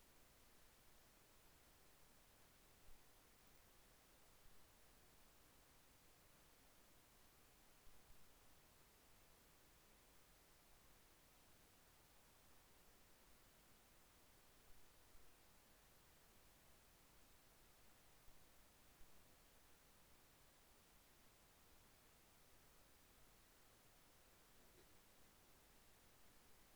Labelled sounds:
Odontura glabricauda
- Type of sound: calling song